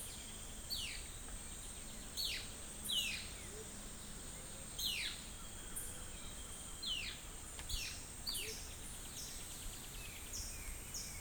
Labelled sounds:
Golden-collared Manakin (Manacus vitellinus)
- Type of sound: song